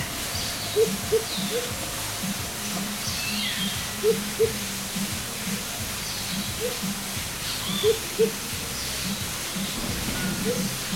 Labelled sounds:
Lesson's Motmot (Momotus lessonii)
- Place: Guanacaste National Park, Cayo District, Belize
- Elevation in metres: 50
- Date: 2022-06-19 06:00